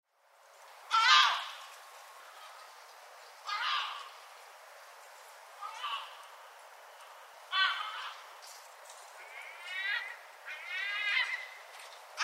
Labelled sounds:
Lesser Black-backed Gull (Larus fuscus)
- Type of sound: call, song
- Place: Zuidoost Singelsgracht e.o., Den Haag, ZH, Netherlands
- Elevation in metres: 0
- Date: 2011-04-23 09:05
- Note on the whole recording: City dwellers. Calls in flight and long-calls from rooftops. [52.077, 4.325]